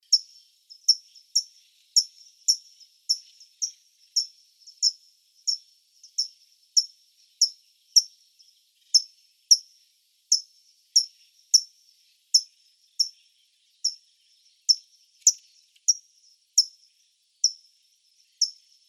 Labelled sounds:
California Towhee (Melozone crissalis)
- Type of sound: call
- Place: Solvang, Santa Barbara County, California, United States
- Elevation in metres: 190
- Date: 2015-03-18 07:30